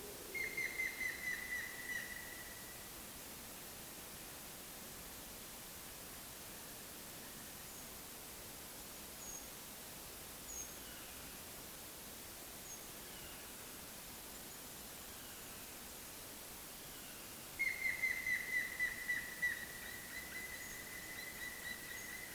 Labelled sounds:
Grey-headed Woodpecker (Picus canus)
- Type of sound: song